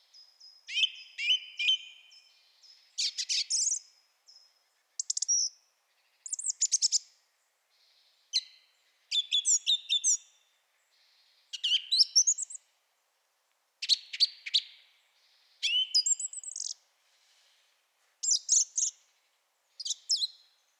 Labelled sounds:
Song Thrush (Turdus philomelos)
- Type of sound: song